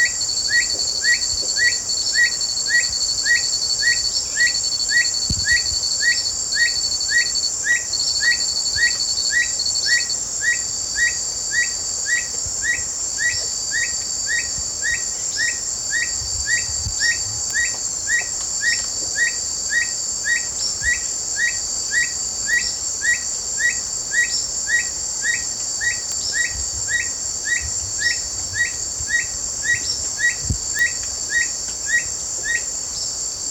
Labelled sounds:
Black Bushbird (Neoctantes niger)
- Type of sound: song